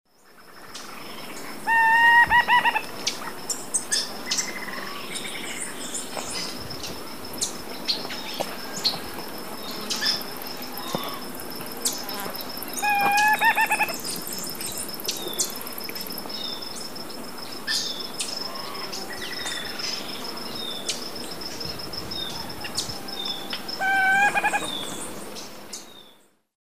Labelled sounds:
Little Cuckoo (Coccycua minuta)
- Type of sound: call, calls
- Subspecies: minuta
- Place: San Martín: Aguas Verdes, ca. 33 km NE of Florida, Peru
- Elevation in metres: 1100
- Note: Moore et al. 2013: Bird Sounds of Ecuador DVD Possibly after whistled imitation. Elevation approximate